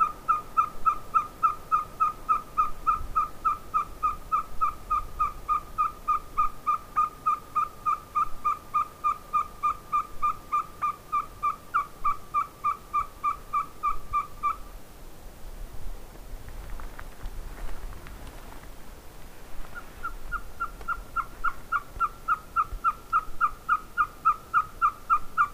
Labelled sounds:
Austral Pygmy Owl (Glaucidium nana)
- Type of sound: song